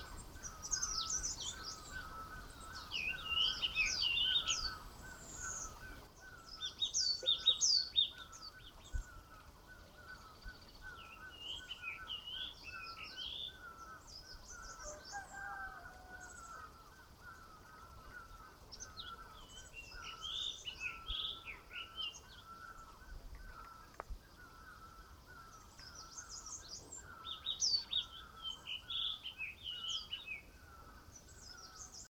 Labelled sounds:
Blue-capped Rock Thrush (Monticola cinclorhyncha)
- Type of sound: song